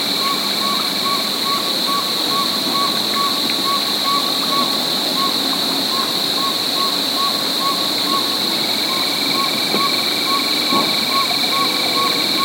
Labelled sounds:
Northern Saw-whet Owl (Aegolius acadicus)
- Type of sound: song
- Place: Stream Road at McGurdy Stream, Kennebec County, Maine, United States
- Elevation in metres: 100
- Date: 2020-09-25 21:04